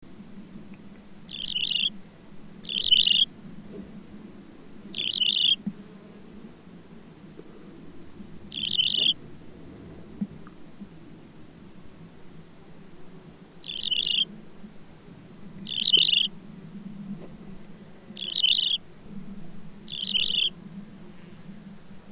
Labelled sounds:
Desert Lark (Ammomanes deserti)
- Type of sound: song
- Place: Tata, Guelmim-Es Semara, Morocco
- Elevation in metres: 460
- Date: 2000-03-03 16:30